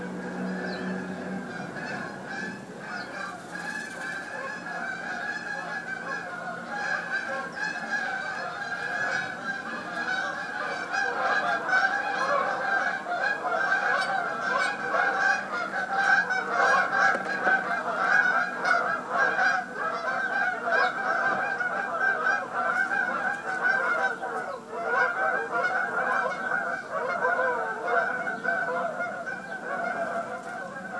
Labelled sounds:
Canada Goose (Branta canadensis)
- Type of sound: call, flight call
- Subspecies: canadensis
- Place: Knott End-on-Sea, Fylde, Lancashire, England, United Kingdom
- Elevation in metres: 0
- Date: 2016-06-06 07:46